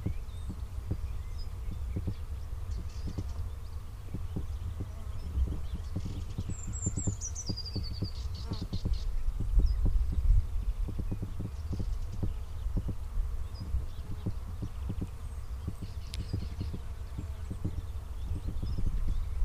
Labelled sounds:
Eurasian Blue Tit (Cyanistes caeruleus)
- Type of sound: song